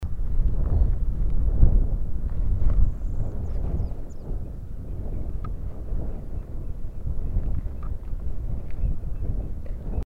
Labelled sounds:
Ash-breasted Sierra Finch (Geospizopsis plebejus)
- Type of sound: song
- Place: Laguna Runtuyoc, Jujuy, Argentina
- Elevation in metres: 3500
- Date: 2012-02-12 16:00